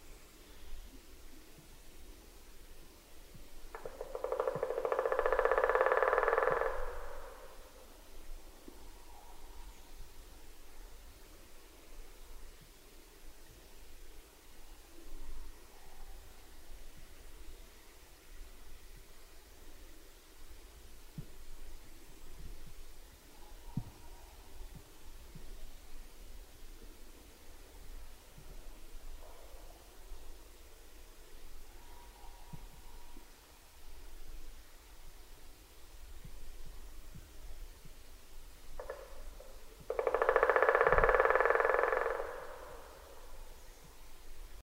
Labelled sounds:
Grey-headed Woodpecker (Picus canus)
- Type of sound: drumming